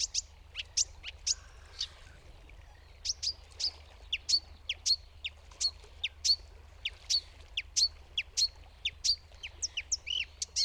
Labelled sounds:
Marsh Warbler (Acrocephalus palustris)
- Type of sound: song